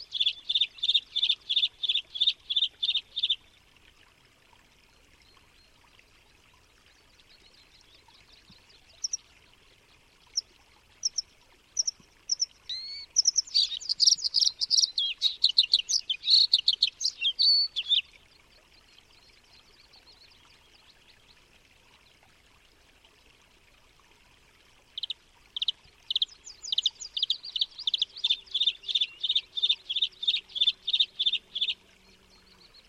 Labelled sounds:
Bluethroat (Luscinia svecica)
- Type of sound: song